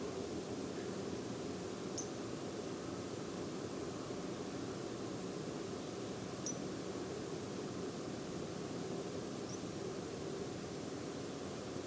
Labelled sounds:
Eurasian Coot (Fulica atra)
- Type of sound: nocturnal flight call
- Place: Mirecourt, Vosges, Grand Est, France
- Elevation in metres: 280
- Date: 2021-03-29 04:30